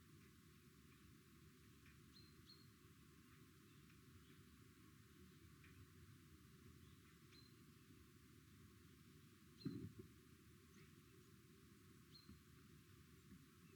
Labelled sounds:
Common Chaffinch (Fringilla coelebs)